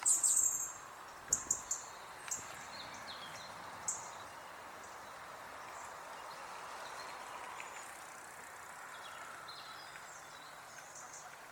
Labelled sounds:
European Robin (Erithacus rubecula)
- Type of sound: call
- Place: Estuário do Âncora, Caminha, Viana do Castelo, Portugal
- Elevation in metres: 0
- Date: 2023-10-01 11:09